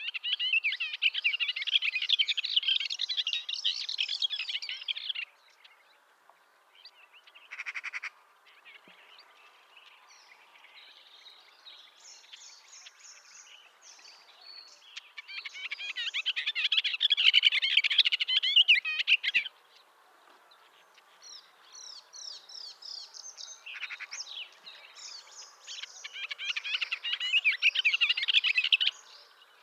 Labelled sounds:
Booted Warbler (Iduna caligata)
- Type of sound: song